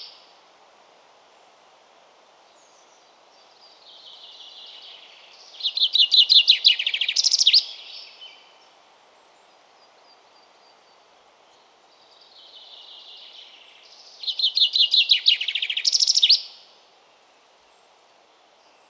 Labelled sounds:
Common Chaffinch (Fringilla coelebs)
- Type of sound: song